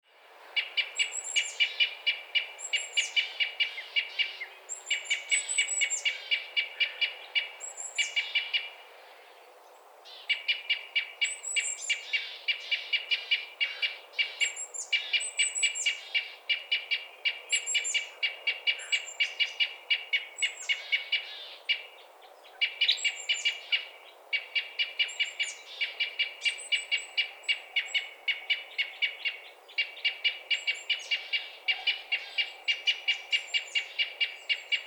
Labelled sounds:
Red Crossbill (Loxia curvirostra)
- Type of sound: call
- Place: Gmina Lipowiec Kościelny, Mława County, Masovian Voivodeship, Poland
- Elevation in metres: 160
- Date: 2014-02-05 11:30